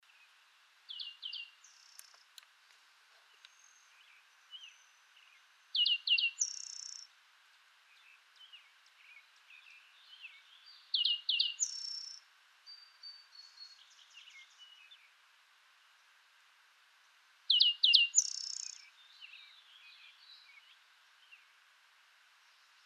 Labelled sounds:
Spotted Towhee (Pipilo maculatus)
- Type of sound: call, song
- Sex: male
- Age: adult
- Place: Kingston Canyon, Toiyabe Range, Nevada, United States
- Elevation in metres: 2100
- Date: 2018-06-07 06:31
- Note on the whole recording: 2nd recording of this individual this morning (other is XC575573), doing its less typical song; one soft call after 0:45; not sure about subspecies (curtatus vs. montanus)